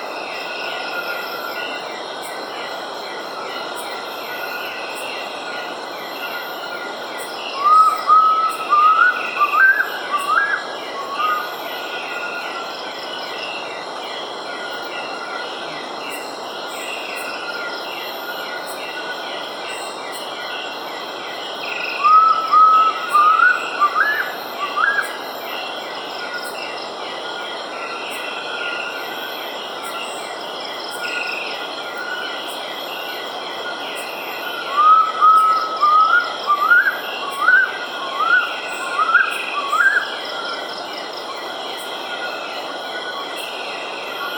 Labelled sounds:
Oriental Bay Owl (Phodilus badius)
- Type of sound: song